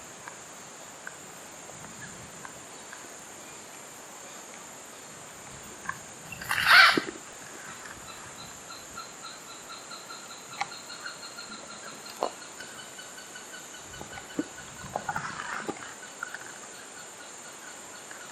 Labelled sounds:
Guianan Cock-of-the-rock (Rupicola rupicola)
- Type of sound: song